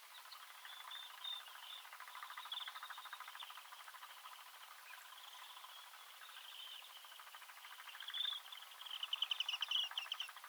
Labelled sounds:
Lesser Sand Plover (Charadrius mongolus)
- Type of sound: call